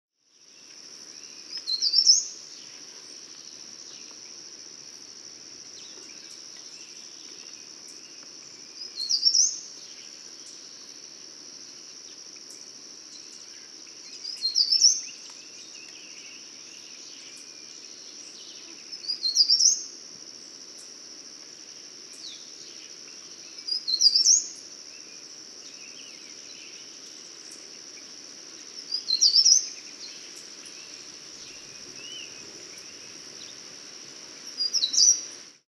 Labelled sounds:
Isthmian Wren (Cantorchilus elutus)
- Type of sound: song, short song
- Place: Altos del Maria area, Panama
- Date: 2015-02-27 5:30